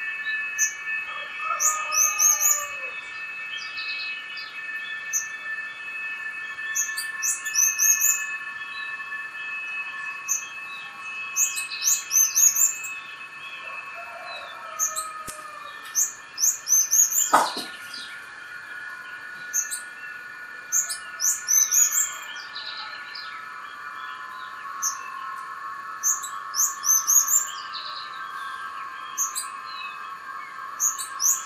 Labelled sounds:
Crowned Slaty Flycatcher (Griseotyrannus aurantioatrocristatus)
- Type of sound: song